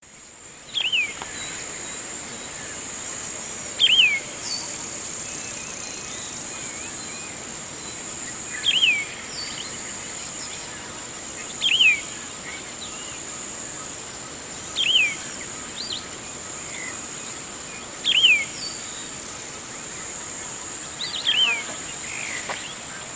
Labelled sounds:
Yellow-throated Longclaw (Macronyx croceus)
- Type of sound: call
- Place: Komga, Amatole, Eastern Cape, South Africa
- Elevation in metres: 20
- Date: 2018-03-04 08:00